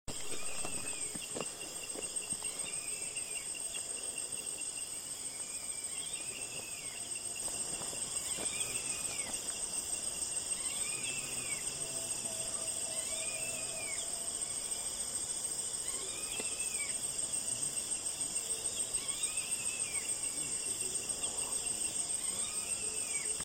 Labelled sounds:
Honeyguide Greenbul (Baeopogon indicator)
- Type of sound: call
- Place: Kakum Nationalpark, Ghana
- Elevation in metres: 190
- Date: 2013-03-27 09:00